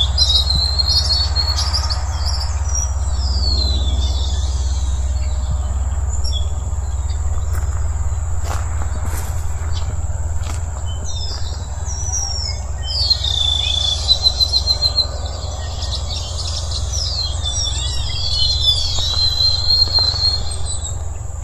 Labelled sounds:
Yellow-hooded Blackbird (Chrysomus icterocephalus)